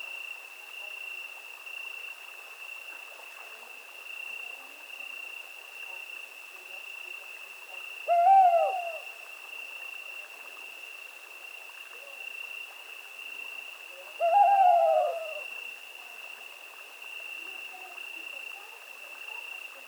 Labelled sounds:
Tawny Owl (Strix aluco)
- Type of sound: call